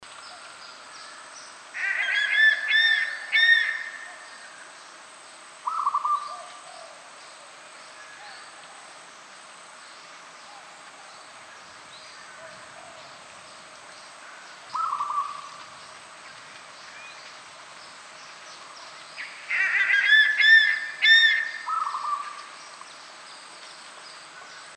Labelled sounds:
Crested Serpent Eagle (Spilornis cheela)
- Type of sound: song
- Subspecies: malayensis
- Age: adult
- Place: Lingga River nr bridge, Alor Gajah District (near Kuala Sungai Baru), Malacca, Malaysia
- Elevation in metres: 10
- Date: 2020-01-23 10:14